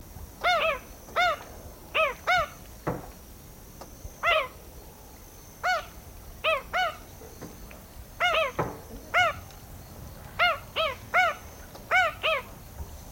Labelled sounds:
Pied Stilt (Himantopus leucocephalus)
- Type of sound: call
- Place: Pūkorokoro Miranda Shorebird Centre (near Miranda), Waikato District, Waikato, New Zealand
- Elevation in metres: 0
- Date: 2020-01-18 18:00